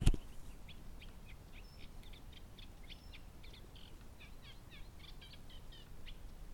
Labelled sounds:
Eurasian Reed Warbler (Acrocephalus scirpaceus)
- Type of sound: song
- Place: Époisses, Côte-d'Or, Bourgogne-Franche-Comté, France
- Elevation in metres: 240
- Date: 2021-04-18 10:00